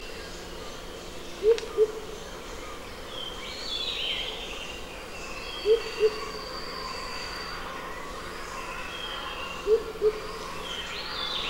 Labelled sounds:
Lesson's Motmot (Momotus lessonii)
- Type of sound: ID certainty 100%. (Archiv. tape 161 side A track 44 seq. A)